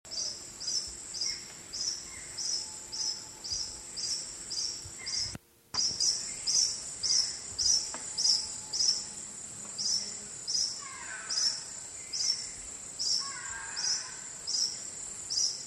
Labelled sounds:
Great-billed Hermit (Phaethornis malaris)
- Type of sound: song
- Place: Explornapo Lodge, Napo River, Loreto, Peru
- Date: 2006-02-19